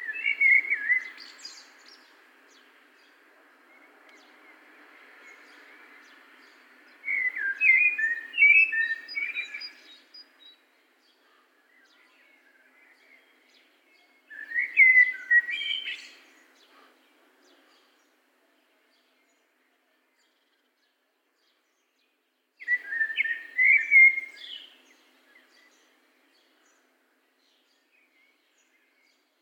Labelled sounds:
Common Blackbird (Turdus merula)